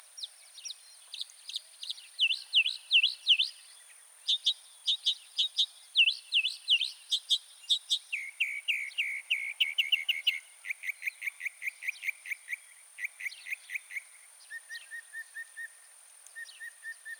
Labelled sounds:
Northern Mockingbird (Mimus polyglottos)
- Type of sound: song
- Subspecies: polyglottos
- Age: adult
- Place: Privanzas Los Mochis Ahome, Sinaloa, Mexico
- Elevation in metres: 10
- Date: 2020-06-07 08:00